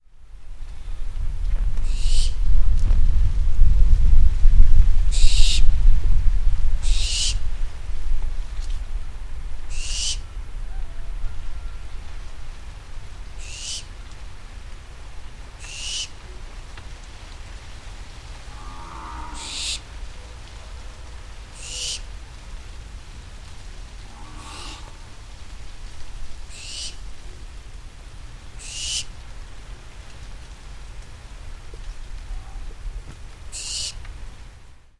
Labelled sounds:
American Barn Owl (Tyto furcata)
- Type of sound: begging call
- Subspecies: tuidara
- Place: Fazenda Bacury, Anhembi, São Paulo, Brazil
- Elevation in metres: 550
- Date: 2013-11-14 05:30
- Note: Juvenile begging in the yard of Fazenda Bacury from the nest hole high up in the palm tree. An adult was seen visiting the nest briefly when it ws still dark